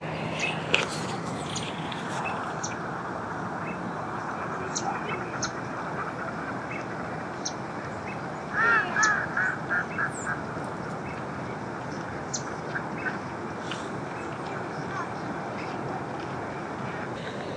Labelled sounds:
American Yellow Warbler (Setophaga aestiva)
- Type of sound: call
- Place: Gilbert Water Ranch/Riparian Preserve, Maricopa County, Arizona, United States
- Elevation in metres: 380
- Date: 2017-11-10 08:59